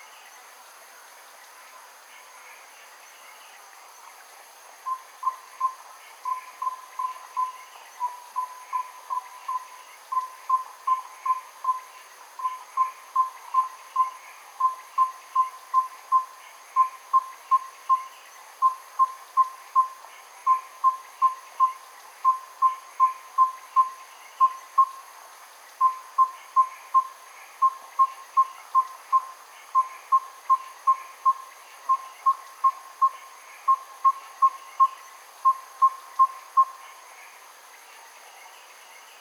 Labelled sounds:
Yellow-rumped Tinkerbird (Pogoniulus bilineatus)
- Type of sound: song